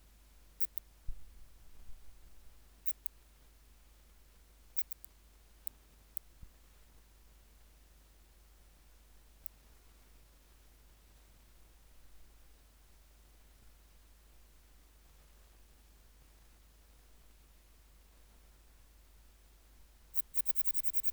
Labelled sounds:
Sickle-bearing Bush-cricket (Phaneroptera falcata)